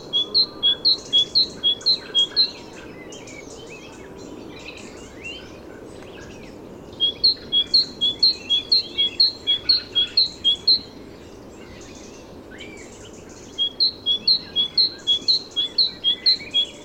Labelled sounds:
Great Tit (Parus major)
- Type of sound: song